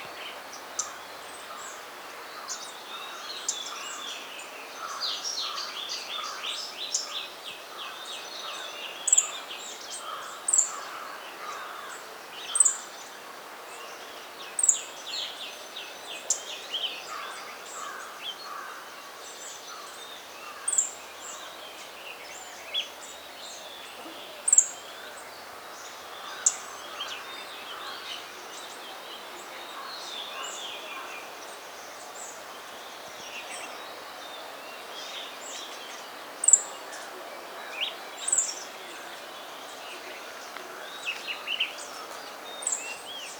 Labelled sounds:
Pale-billed Flowerpecker (Dicaeum erythrorhynchos)
- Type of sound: call, song
- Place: Victoria Park, Sri Lanka
- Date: 2022-03-07 06:25